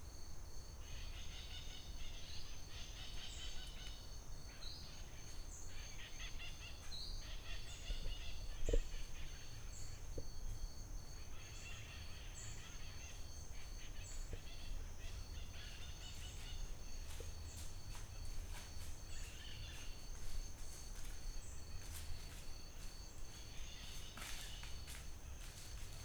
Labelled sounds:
White-eyed Parakeet (Psittacara leucophthalmus)
- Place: Moyobamba, Moyobamba Province, San Martin, Peru
- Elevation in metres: 1100
- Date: 2021-12-13 06:00